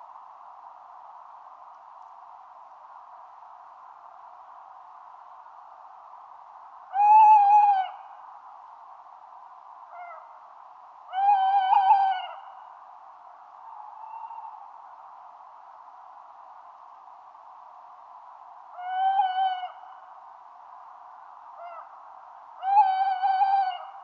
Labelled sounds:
Tawny Owl (Strix aluco)
- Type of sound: song